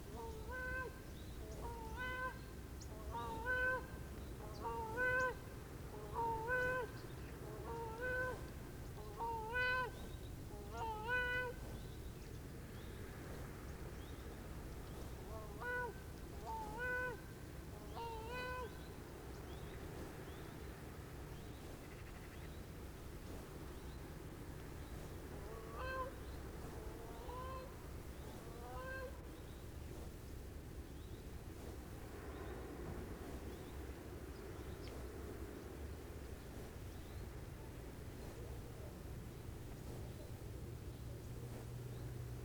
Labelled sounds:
Grey Crowned Crane (Balearica regulorum)
- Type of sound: call
- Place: Notre-Dame-des-Landes, Loire-Atlantique, Pays de la Loire, France
- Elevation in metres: 60
- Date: 1992-08-18 19:30